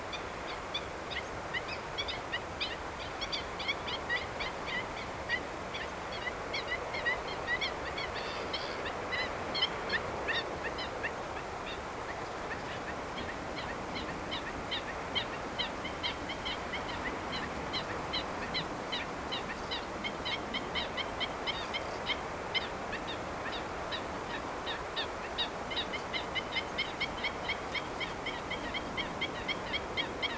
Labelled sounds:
Black-winged Stilt (Himantopus himantopus)
- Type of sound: nocturnal flight call
- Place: Arrondissement d'Arles (near Arles), Bouches-du-Rhone, Provence-Alpes-Côte d'Azur, France
- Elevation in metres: 0
- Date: 2022-04-03 23:00